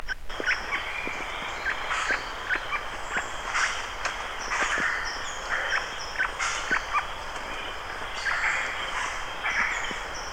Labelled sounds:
White-streaked Antvireo (Dysithamnus leucostictus)
- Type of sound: call
- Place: Montalban La Rosa Mountains, Carabobo, Venezuela
- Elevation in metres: 1100
- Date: 1997-05-06 08:00
- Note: ID certainty 100%. (Archiv. tape 60 side A track 24 seq. A)